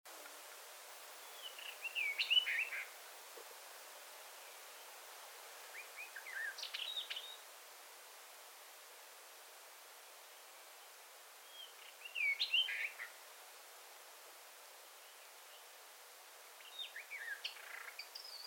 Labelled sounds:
Little Rock Thrush (Monticola rufocinereus)
- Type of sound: song
- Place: Tanomah, Aseer Province, Saudi Arabia
- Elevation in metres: 2300
- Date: 2014-01-25 06:30